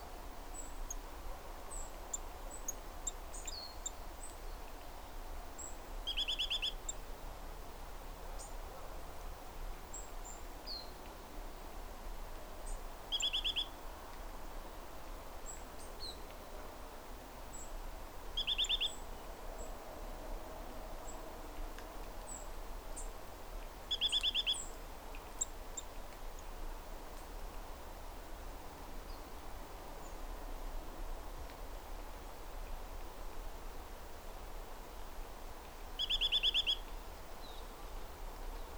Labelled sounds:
Eurasian Nuthatch (Sitta europaea)
- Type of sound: call